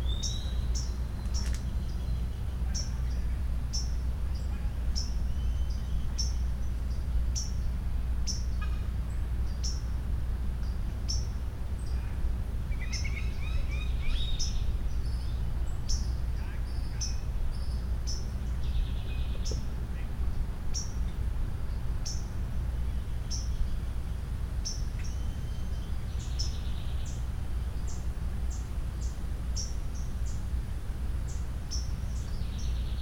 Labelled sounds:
Northern Waterthrush (Parkesia noveboracensis)
- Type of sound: song